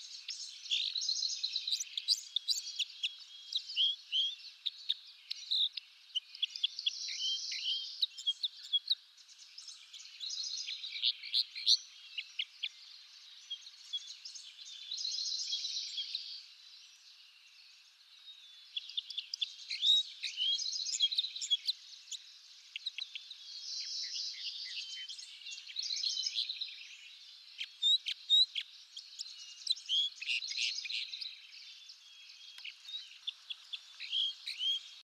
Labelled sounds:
Cassia Crossbill (Loxia sinesciuris)